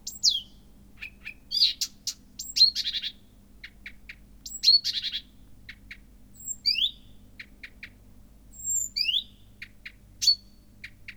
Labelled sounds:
Blyth's Reed Warbler (Acrocephalus dumetorum)